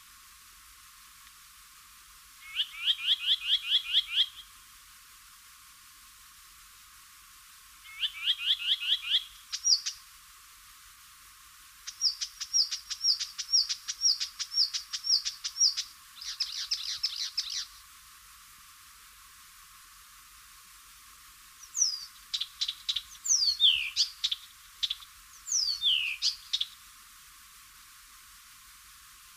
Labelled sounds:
Blyth's Reed Warbler (Acrocephalus dumetorum)
- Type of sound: song